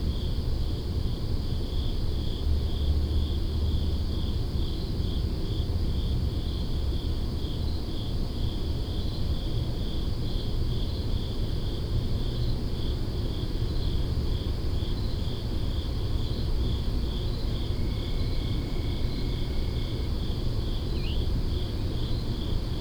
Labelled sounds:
Veery (Catharus fuscescens)
- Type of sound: nocturnal flight call